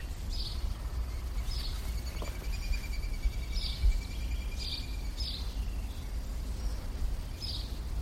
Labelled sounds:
White-necked Hawk (Buteogallus lacernulatus)
- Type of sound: flight call
- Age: adult
- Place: Blumenau, Blumenau, Santa Catarina, Brazil
- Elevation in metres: 220
- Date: 2022-08-25 09:00